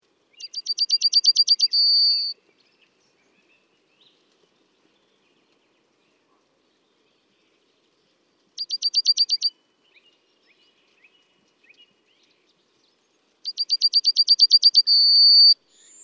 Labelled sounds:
Yellowhammer (Emberiza citrinella)
- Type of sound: song
- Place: Bialowieza, Poland
- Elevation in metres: 160
- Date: 2012-04-27